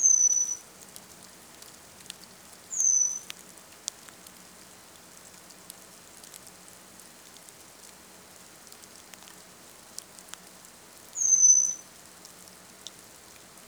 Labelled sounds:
Blue Whistling Thrush (Myophonus caeruleus)
- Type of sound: call